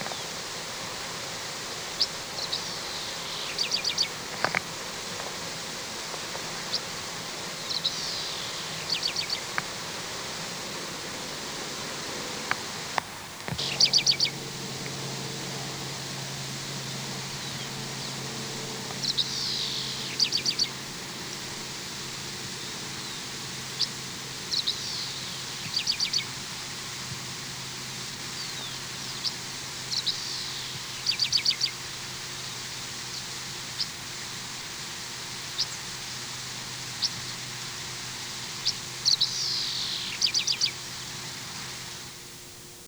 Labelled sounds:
Puna Pipit (Anthus brevirostris)
- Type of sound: song